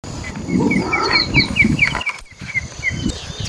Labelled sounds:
Western Osprey (Pandion haliaetus)
- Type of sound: alarm call
- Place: Piscicultura - Goiânia, Goiânia, Goiás, Brazil
- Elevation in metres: 700
- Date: 2018-11-20 16:54